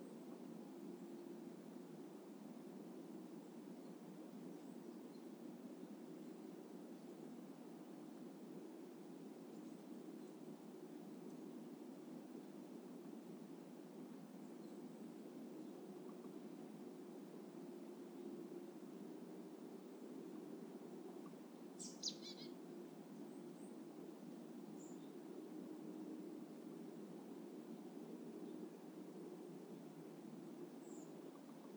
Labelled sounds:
Marsh Tit (Poecile palustris)
- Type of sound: call